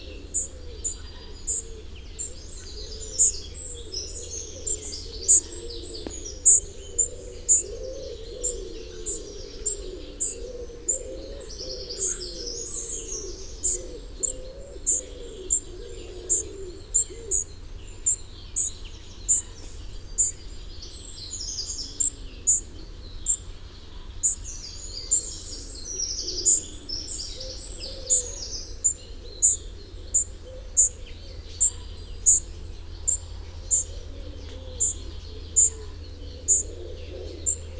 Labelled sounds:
Spotted Flycatcher (Muscicapa striata)
- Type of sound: call